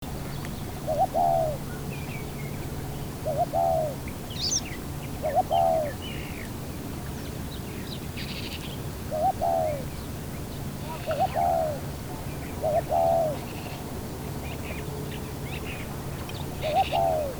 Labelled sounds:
Spotted Dove (Spilopelia chinensis)
- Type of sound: song
- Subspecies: chinensis
- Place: “ Near Cixi” Hangzhou Bay Wetlands Centre, China
- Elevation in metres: 5
- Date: 2010-10-05 08:00